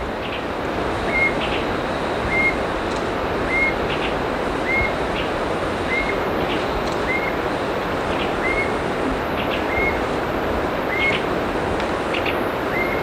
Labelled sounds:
Coppery-chested Jacamar (Galbula pastazae)